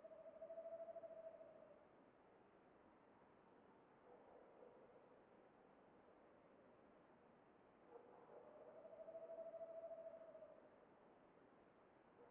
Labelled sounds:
Tawny Owl (Strix aluco)